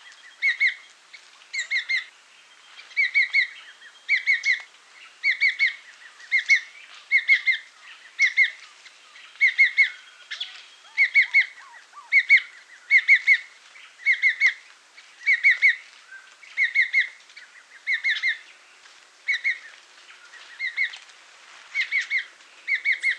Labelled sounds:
Rufous-margined Antwren (Herpsilochmus rufimarginatus)
- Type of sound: call